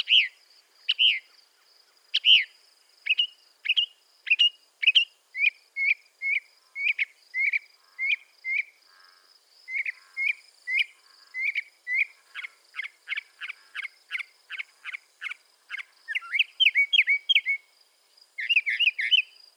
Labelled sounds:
Northern Mockingbird (Mimus polyglottos)
- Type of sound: song